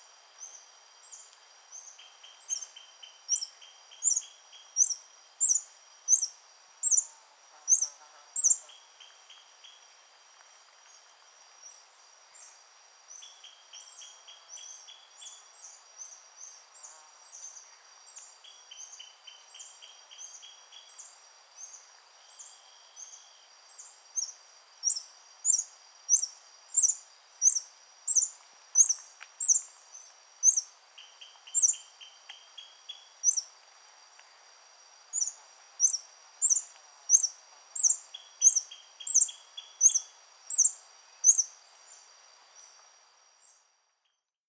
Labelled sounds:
Streak-necked Flycatcher (Mionectes striaticollis)
- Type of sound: song